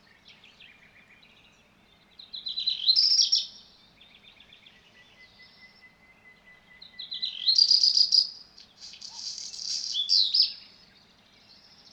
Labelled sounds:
Black Redstart (Phoenicurus ochruros)
- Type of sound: song